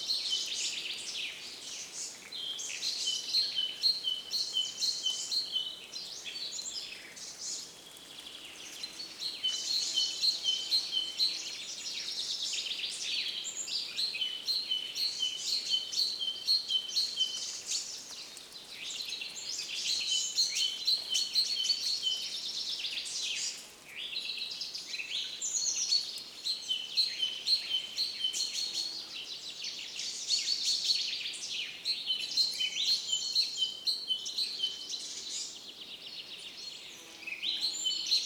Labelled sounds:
Great Tit (Parus major)
- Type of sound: song